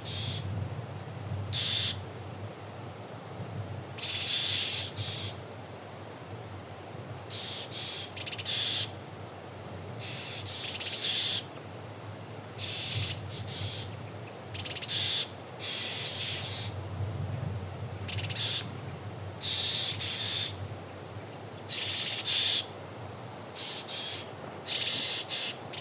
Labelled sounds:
Mexican Chickadee (Poecile sclateri)
- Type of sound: call